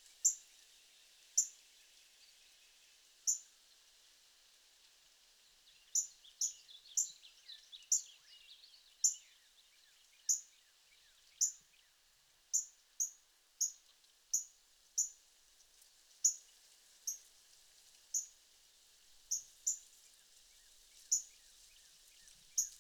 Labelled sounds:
Northern Cardinal (Cardinalis cardinalis)
- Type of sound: call